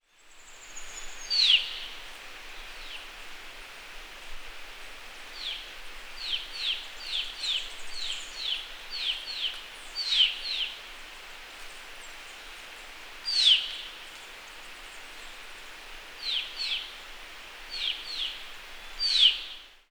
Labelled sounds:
Turquoise Jay (Cyanolyca turcosa)
- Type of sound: call
- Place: Napo, Guacamayos ridge, Ecuador
- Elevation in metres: 2300
- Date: 2024-03-11 06:57